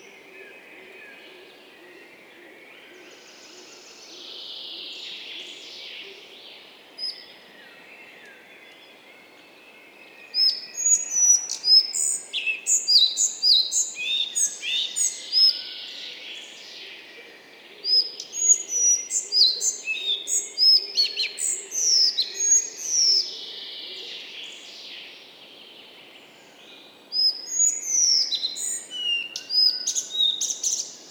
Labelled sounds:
Collared Flycatcher (Ficedula albicollis)
- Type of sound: song